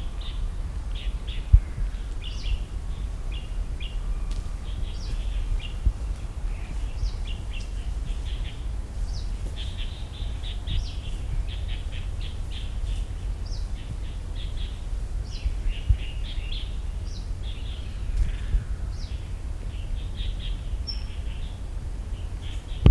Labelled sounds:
Greenish Warbler (Phylloscopus trochiloides)
- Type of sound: call